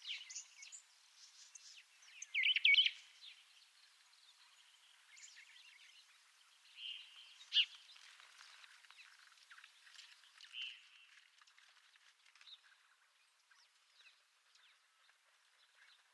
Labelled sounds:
Crissal Thrasher (Toxostoma crissale)
- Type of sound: call